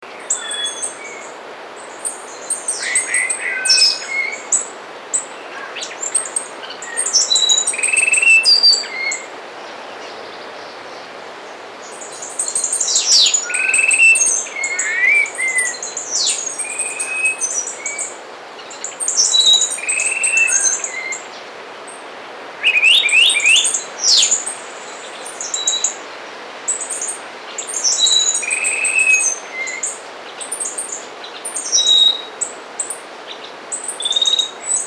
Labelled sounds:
White-striped Warbler (Myiothlypis leucophrys)
- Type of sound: song
- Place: Emas National Park, Goias state, Brazil
- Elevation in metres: 781
- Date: 2009-07-11